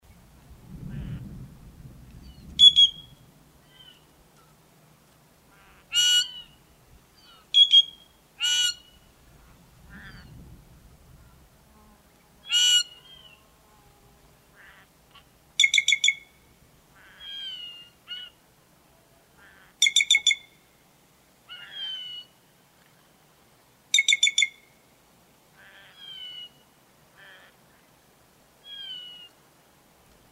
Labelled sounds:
White-naped Jay (Cyanocorax cyanopogon)
- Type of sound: call, song
- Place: Novo Horizonte, Ourolândia, Bahia, Brazil
- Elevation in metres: 600
- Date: 2015-06-04 07:30